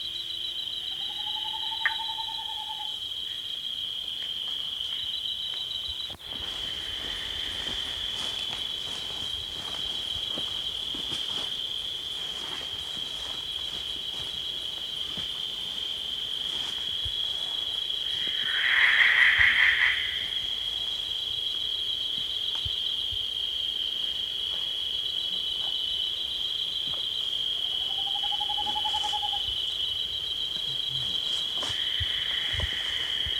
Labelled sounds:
'Santa Marta' Screech-Owl (Megascops sp)
- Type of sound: song